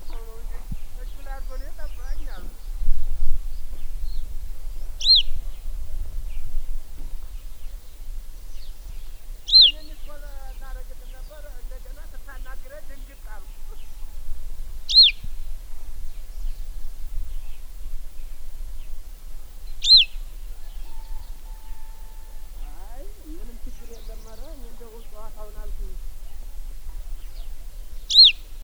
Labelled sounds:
Long-billed Pipit (Anthus similis)
- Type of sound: call